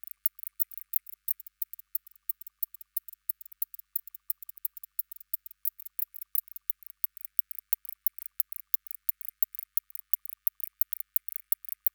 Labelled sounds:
Hvar Saw Bush-cricket (Barbitistes kaltenbachi)
- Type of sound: calling song